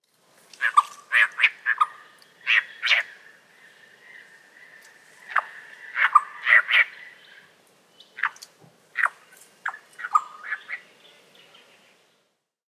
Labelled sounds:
Eastern Whipbird (Psophodes olivaceus)
- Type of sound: call
- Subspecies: olivaceus
- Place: Dharug National Park (near Gunderman), New South Wales, Australia
- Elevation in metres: 220
- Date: 2017-10-11 08:30